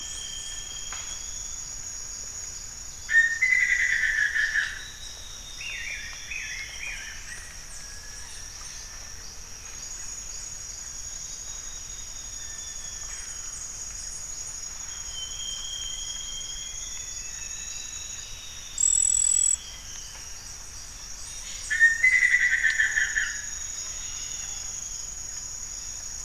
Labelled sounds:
Black-faced Antthrush (Formicarius analis)
- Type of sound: song
- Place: Carajás, Salobo area, Pará, Brazil
- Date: 2005-01-19 09:00
- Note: ID certainty 100%. (Archiv. tape 355 side B track 44 seq. A)